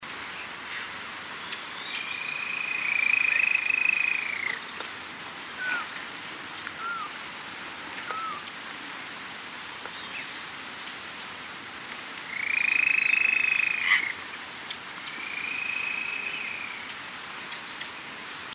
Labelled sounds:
Caatinga Antwren (Herpsilochmus sellowi)
- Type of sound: song
- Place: Palmeiras, Chapada Diamantina, Bahia., Brazil
- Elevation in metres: 750
- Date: 1999-05-04 08:50